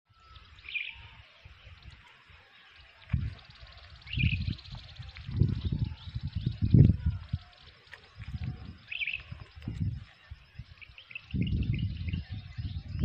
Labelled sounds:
Sombre Greenbul (Andropadus importunus)
- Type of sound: call
- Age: adult
- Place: Mandegee farm, oloitoktok, Kenya
- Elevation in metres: 1500
- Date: 2020-11-08 9:07